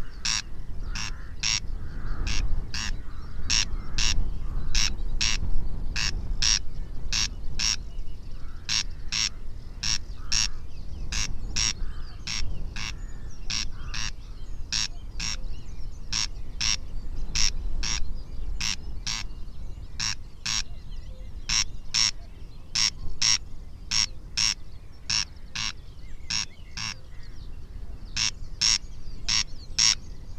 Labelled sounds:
Corn Crake (Crex crex)
- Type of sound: song